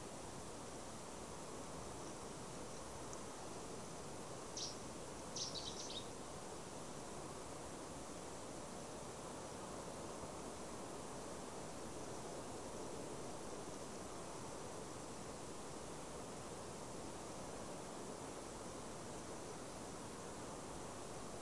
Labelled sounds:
Cetti's Warbler (Cettia cetti)
- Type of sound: song